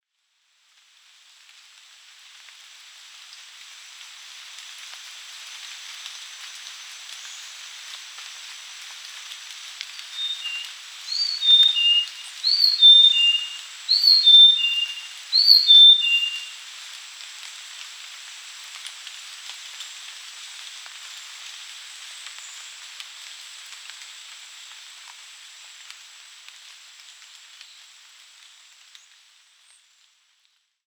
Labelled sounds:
Stripe-throated Wren (Cantorchilus leucopogon)
- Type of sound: song
- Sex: male, uncertain
- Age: adult
- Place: Parque Nacional Natural Utría, Choco, Colombia
- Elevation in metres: 10
- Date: 2018-10-19 11:26